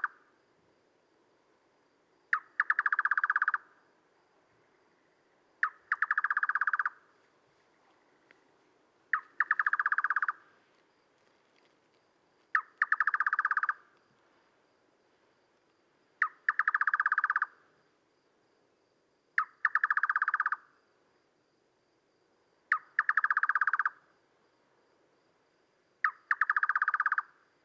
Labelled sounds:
Madagascar Nightjar (Caprimulgus madagascariensis)
- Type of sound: song